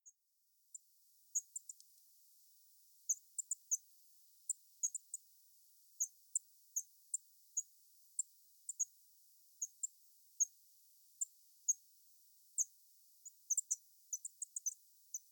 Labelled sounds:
Yellow-bridled Finch (Melanodera xanthogramma)
- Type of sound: alarm call, begging call, flight call
- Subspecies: barrosi
- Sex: female, male
- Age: juvenile
- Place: La Gran Vega del Marmolejo, Cordillera, Región Metropolitana, Chile
- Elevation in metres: 3500
- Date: 2018-02-17 14:00